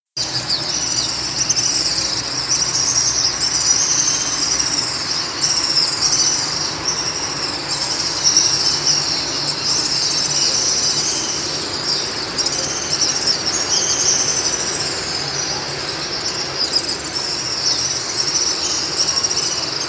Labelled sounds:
House Swift (Apus nipalensis)
- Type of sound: flight call
- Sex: female, male
- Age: adult
- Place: Patuxay, Laos
- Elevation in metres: 170
- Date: 2023-06-04 08:00
- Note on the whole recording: Recorded with my mobile phone as my ZOOM H5 Handy Recorder was left in my hotel room. High Pass Filter applied with Audacity. Hundreds of House Swifts flying in and out from their nests at the Patuxay